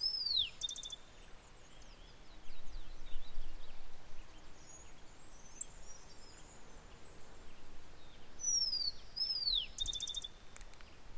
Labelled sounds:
Rufous-collared Sparrow (Zonotrichia capensis)
- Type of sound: song